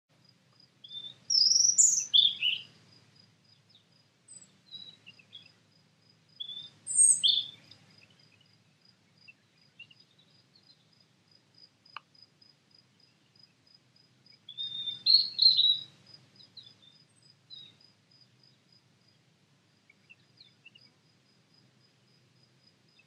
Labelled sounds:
European Robin (Erithacus rubecula)
- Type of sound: song
- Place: Mutla'a Farm, Kuwait
- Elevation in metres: 80
- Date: 2015-10-27 08:30